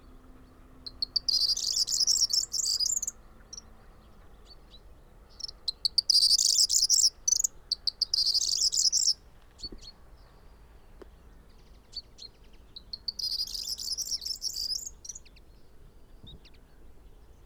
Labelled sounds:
Corn Bunting (Emberiza calandra)
- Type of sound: song